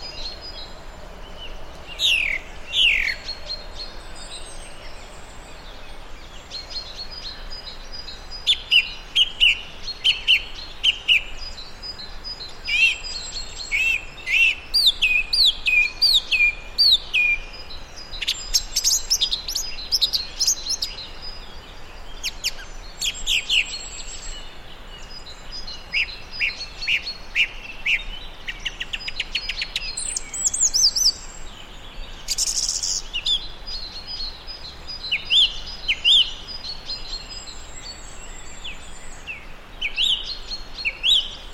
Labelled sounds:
Song Thrush (Turdus philomelos)
- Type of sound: song